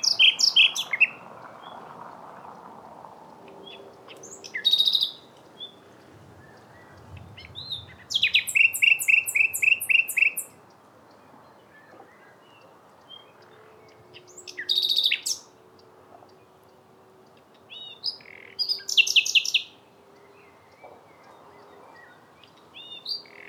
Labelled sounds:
Common Nightingale (Luscinia megarhynchos)
- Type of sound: song